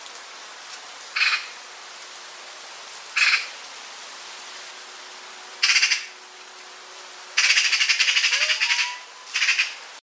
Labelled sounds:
Eurasian Magpie (Pica pica)
- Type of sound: call
- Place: Pléhédel, Côtes-d'Armor, Bretagne, France
- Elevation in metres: 90
- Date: 2020-08-20 11:00
- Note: Attracted by figs